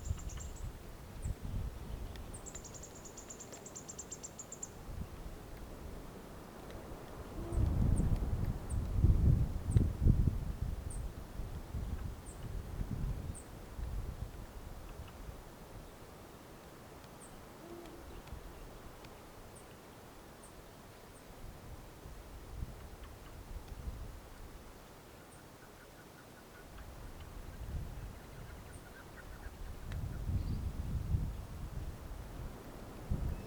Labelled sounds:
Eurasian Eagle-Owl (Bubo bubo)
- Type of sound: song